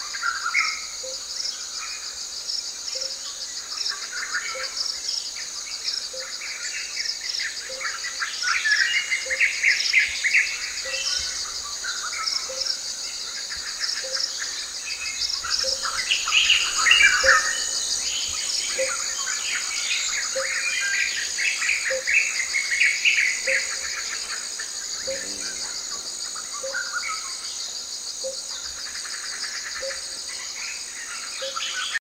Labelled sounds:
Yellow-billed Barbet (Trachyphonus purpuratus)
- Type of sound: song